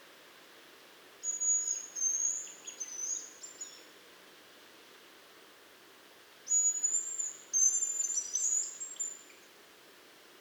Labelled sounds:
Hazel Grouse (Tetrastes bonasia)